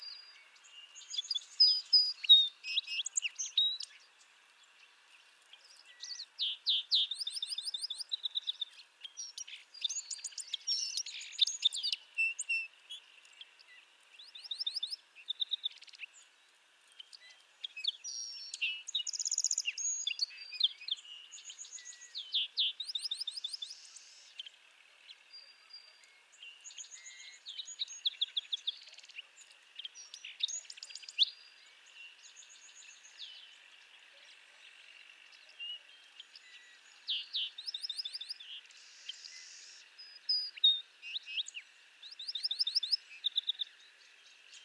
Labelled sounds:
Song Sparrow (Melospiza melodia)
- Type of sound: song
- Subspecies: mexicana
- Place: Parque Estatal Sierra Morelos, Toluca de Lerdo, Toluca, Estado de México, Mexico
- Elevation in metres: 2700
- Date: 2022-02-14 08:00